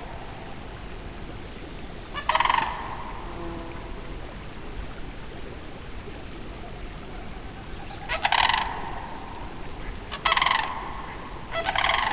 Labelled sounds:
Sandhill Crane (Antigone canadensis)
- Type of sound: call